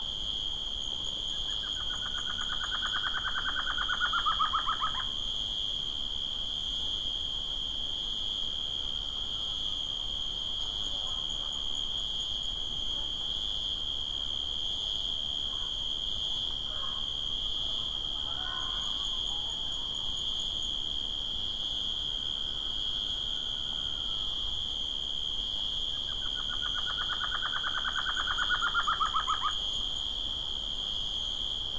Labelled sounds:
Amazonian Antshrike (Thamnophilus amazonicus)